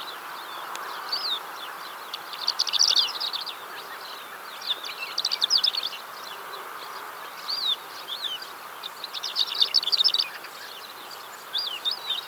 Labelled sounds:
Greater Short-toed Lark (Calandrella brachydactyla)
- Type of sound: song